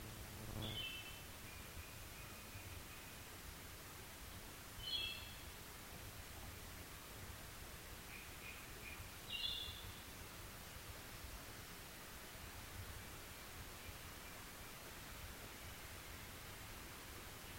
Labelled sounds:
Andean Solitaire (Myadestes ralloides)
- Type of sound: song
- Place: La Playa de Belen, ANUC Los Estoraques, Sector Piritama, Norte de Santander, Colombia
- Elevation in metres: 1650
- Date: 2005-06-26 7:15